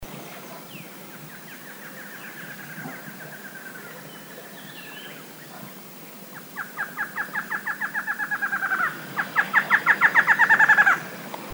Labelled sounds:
Bar-crested Antshrike (Thamnophilus multistriatus)
- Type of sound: song
- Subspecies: multistriatus
- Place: Veredas Cayapal/Buenavista/Anatoli (Puerto Lleras-Cachipay), La Mesa, Cundinamarca, Colombia
- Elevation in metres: 1650
- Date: 2000-05-31